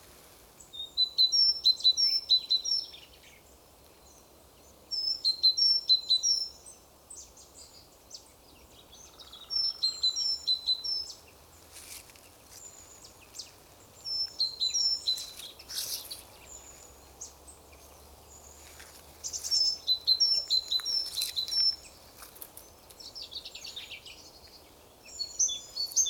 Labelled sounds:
Great Tit (Parus major)
- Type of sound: song
- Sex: male
- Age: adult
- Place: Arrondissement de Poitiers (near Ligugé), Vienne, Nouvelle-Aquitaine, France
- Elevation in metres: 120
- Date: 2012-02-18 08:30